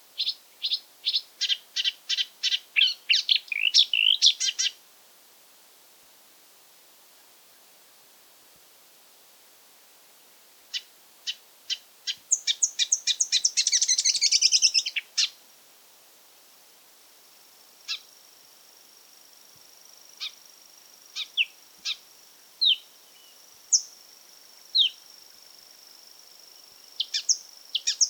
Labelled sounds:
Marsh Warbler (Acrocephalus palustris)
- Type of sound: song